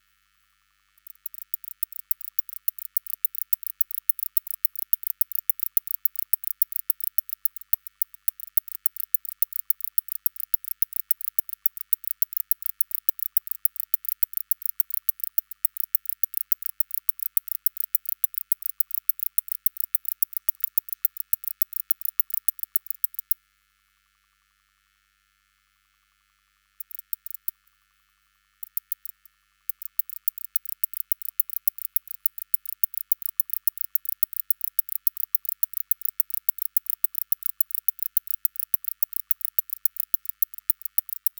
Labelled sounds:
Hvar Saw Bush-cricket (Barbitistes kaltenbachi)
- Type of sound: ? calling song